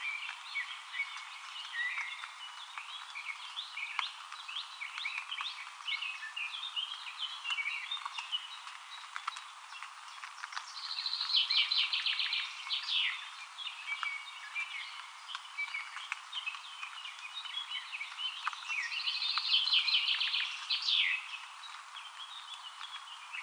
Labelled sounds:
Common Chaffinch (Fringilla coelebs)
- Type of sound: song